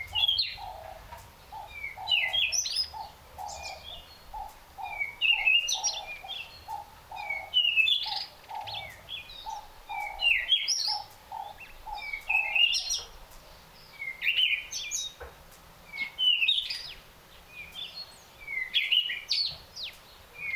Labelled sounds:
Cape Robin-Chat (Cossypha caffra)
- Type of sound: song